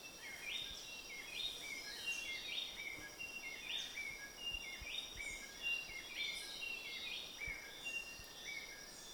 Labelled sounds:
Stripe-breasted Wren (Cantorchilus thoracicus)
- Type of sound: song
- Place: TCU Research Station, Costa Rica
- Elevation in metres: 700
- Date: 2011-03-18 06:30
- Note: same bird/pair as 93200, duet?